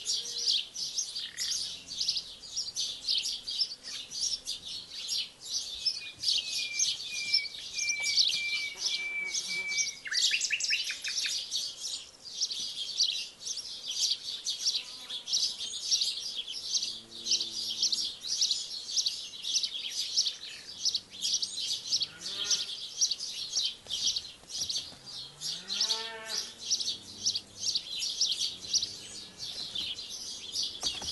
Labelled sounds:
House Sparrow (Passer domesticus)